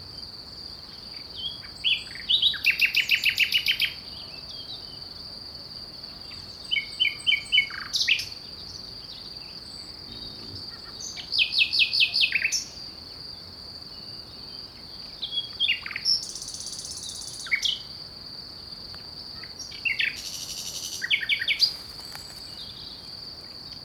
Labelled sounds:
Common Nightingale (Luscinia megarhynchos)
- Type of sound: song